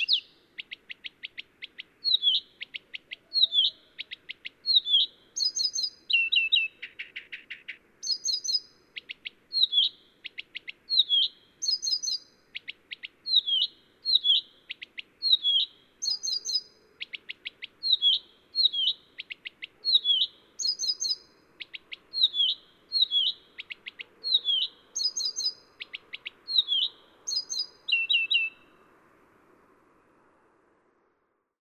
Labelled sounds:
Blyth's Reed Warbler (Acrocephalus dumetorum)
- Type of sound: song